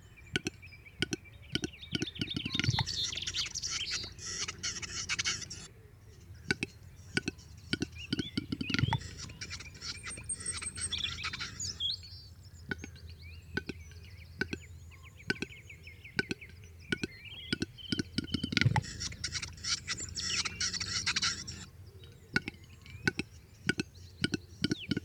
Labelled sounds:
Western Capercaillie (Tetrao urogallus)
- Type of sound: song